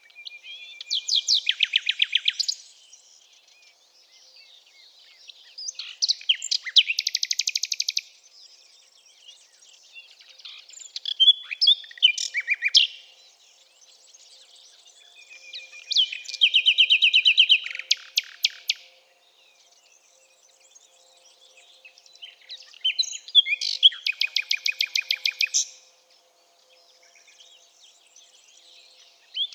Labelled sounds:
Common Nightingale (Luscinia megarhynchos)
- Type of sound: song